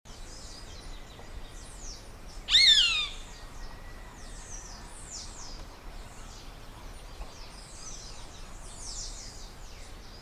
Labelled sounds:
Roadside Hawk (Rupornis magnirostris)